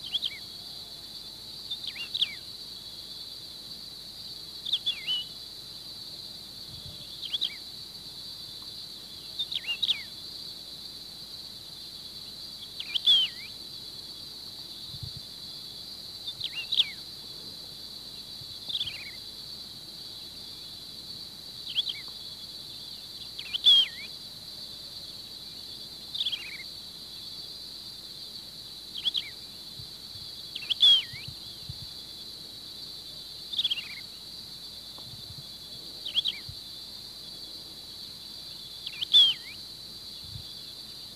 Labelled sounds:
Wedge-tailed Grass Finch (Emberizoides herbicola)
- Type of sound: song